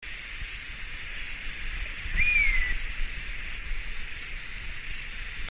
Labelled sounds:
Black Hawk-Eagle (Spizaetus tyrannus)
- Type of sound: flight call
- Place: Salseiro, Vidal Ramos, Santa Catarina, Brazil
- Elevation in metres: 440
- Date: 2010-01-15